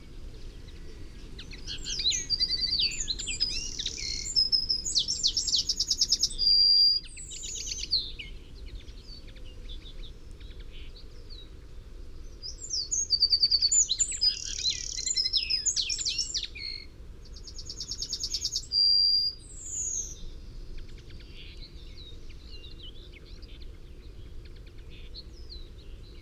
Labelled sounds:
Yellowhammer (Emberiza citrinella)
- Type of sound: song